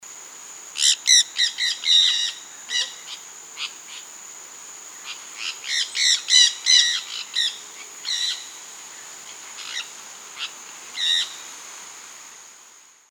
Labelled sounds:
Jandaya Parakeet (Aratinga jandaya)
- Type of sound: call
- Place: Nova Roma, Goiás State, Brazil
- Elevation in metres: 1100
- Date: 2002-02-07 10:14
- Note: Road from Nova Roma to Iaciara. Semi-deciduous forest at the foot of a rocky escarpment. Sounds of a small flock